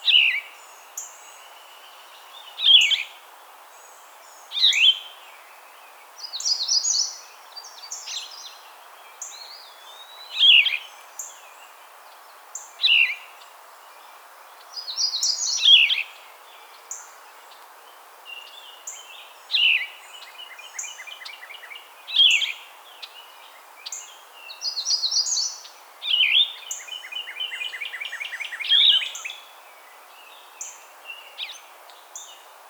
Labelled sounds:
Yellow-throated Vireo (Vireo flavifrons)